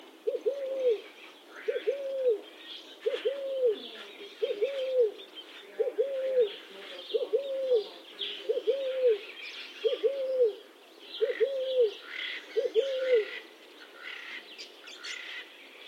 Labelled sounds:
Mourning Collared Dove (Streptopelia decipiens)
- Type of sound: song
- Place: Ndutu safari lodge, Tanzania
- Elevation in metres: 1600
- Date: 2011-11-11 07:00
- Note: Zoom H4n Røde Video Mic Mono